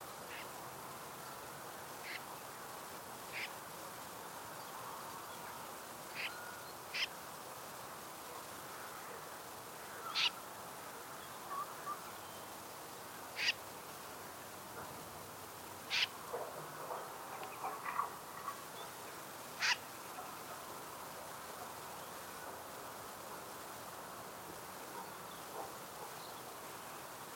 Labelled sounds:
Common Snipe (Gallinago gallinago)
- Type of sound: flight call
- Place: Zwevegem, West-Vlaanderen, Vlaanderen, Belgium
- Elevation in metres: 60
- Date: 2016-03-18 10:00